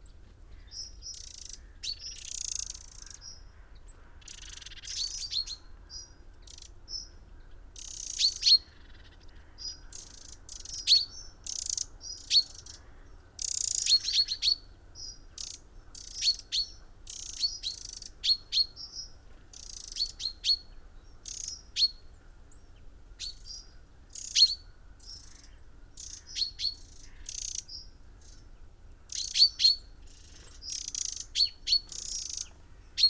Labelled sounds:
Common Chaffinch (Fringilla coelebs)